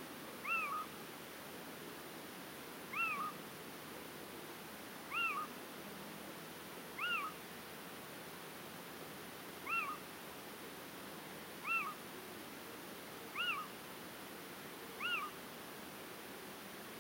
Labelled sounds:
Little Owl (Athene noctua)
- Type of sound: call